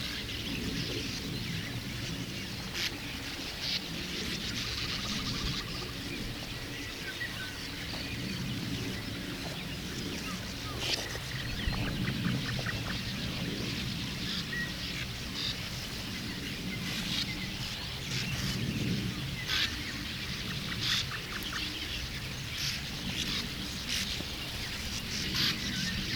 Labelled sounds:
Sand Martin (Riparia riparia)